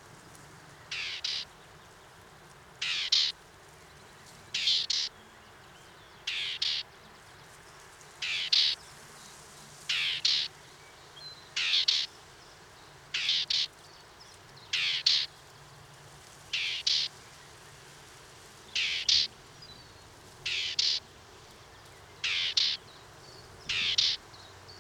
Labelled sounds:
Dartford Warbler (Curruca undata)
- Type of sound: call